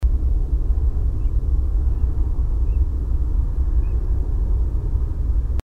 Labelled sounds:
Eurasian Teal (Anas crecca)
- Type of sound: nocturnal flight call
- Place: Devesa de L'Albufera, Spain
- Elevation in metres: 0
- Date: 2020-12-16 06:30